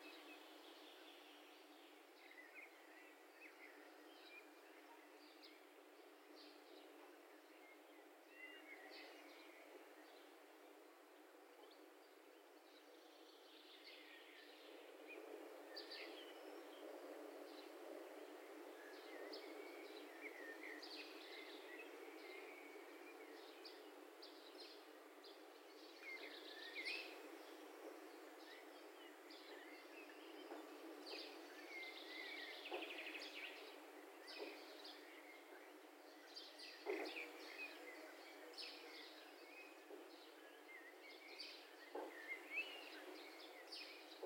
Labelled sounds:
House Sparrow (Passer domesticus)